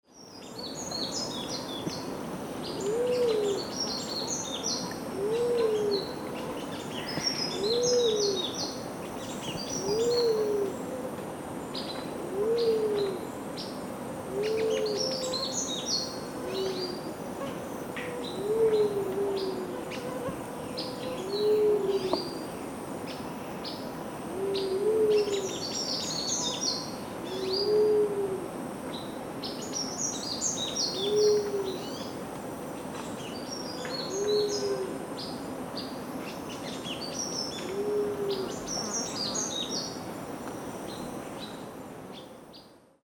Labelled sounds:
Coroneted Fruit Dove (Ptilinopus coronulatus)
- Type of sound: song
- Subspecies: quadrigeminus
- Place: Wario-Wogamush Plains, East Sepik Province, Papua New Guinea
- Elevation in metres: 50
- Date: 2011-03-01 10:15